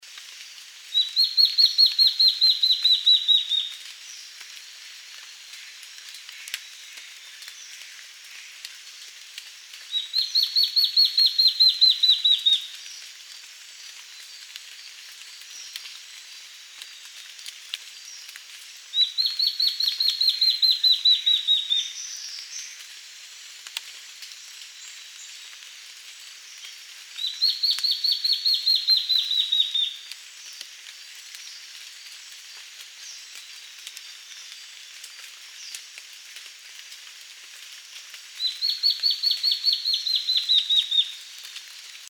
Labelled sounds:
Black-faced Antbird (Myrmoborus myotherinus)
- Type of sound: song
- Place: Cristalino Jungle Lodge, MT, Brazil
- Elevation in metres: 260
- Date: 2004-11-28 05:43
- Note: terra firme forest - seen after playback